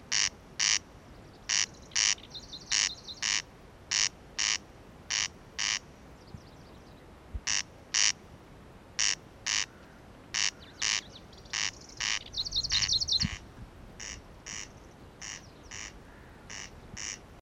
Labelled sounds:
Corn Crake (Crex crex)
- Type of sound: song